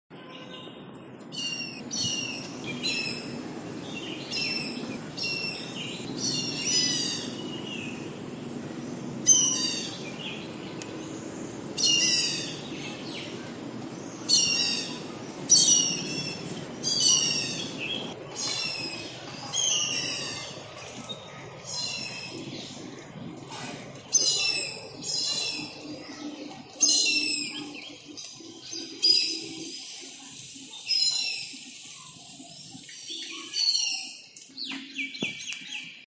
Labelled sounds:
Indian Grey Hornbill (Ocyceros birostris)
- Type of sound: call
- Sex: female, male
- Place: Kurul, Alibag Taluka, Raigad District, Maharashtra, India
- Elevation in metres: 10
- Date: 2018-07-21 11:56
- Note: Two pairs were seen flying around in the wooded area and there were calls from all the four bird, answerig each other calls